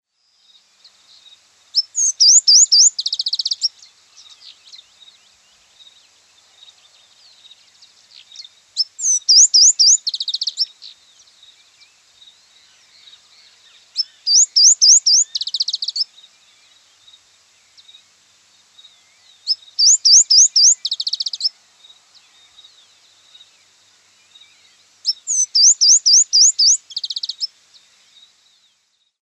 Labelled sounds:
Chaco Sparrow (Rhynchospiza strigiceps)
- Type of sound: song
- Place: Villa General Belgrano, Cordoba, Argentina
- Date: 2002-11-30